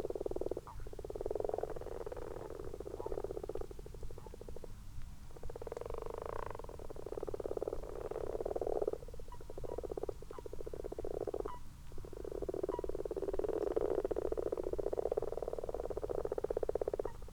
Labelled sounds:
Common Frog (Rana temporaria)
- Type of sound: advertisement call